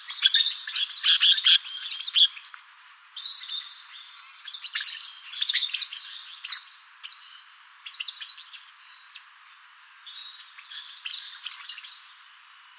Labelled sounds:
Rusty-faced Parrot (Hapalopsittaca amazonina)
- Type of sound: call
- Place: Onzaga road near Soata, Boyaca, Colombia
- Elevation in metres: 2700
- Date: 2017-01-19 08:00